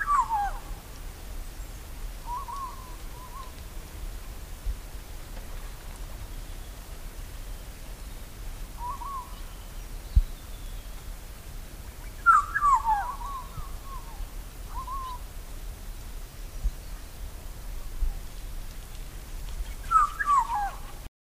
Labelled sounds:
Timor Oriole (Oriolus melanotis)
- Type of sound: song